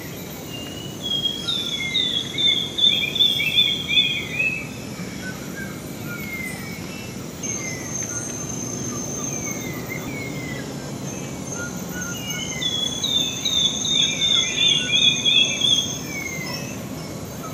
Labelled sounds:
Olivaceous Woodcreeper (Sittasomus griseicapillus)
- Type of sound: song
- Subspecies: amazonus
- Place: Manaus, Amazonas, Brazil
- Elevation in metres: 110
- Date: 2019-07-30 7:23